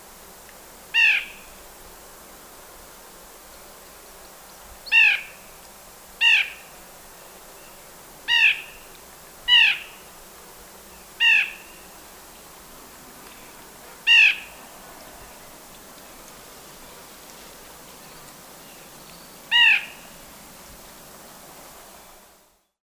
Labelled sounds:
White-breasted Nuthatch (Sitta carolinensis)
- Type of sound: call